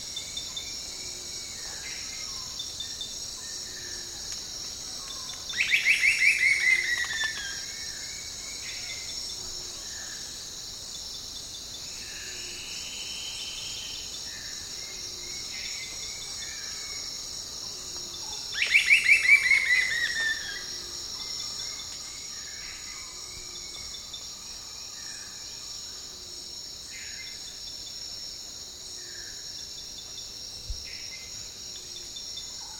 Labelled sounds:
Amazonian Barred Woodcreeper (Dendrocolaptes certhia)